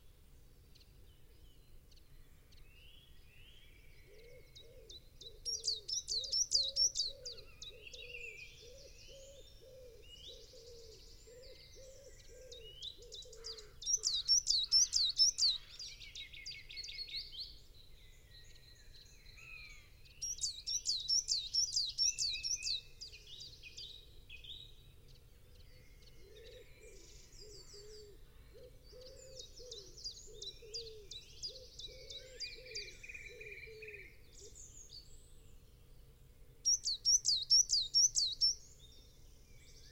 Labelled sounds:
Coal Tit (Periparus ater)
- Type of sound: song